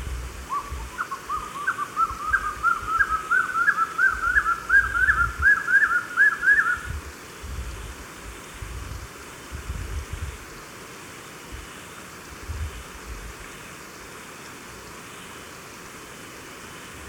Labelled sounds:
Lyre-tailed Nightjar (Uropsalis lyra)
- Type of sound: song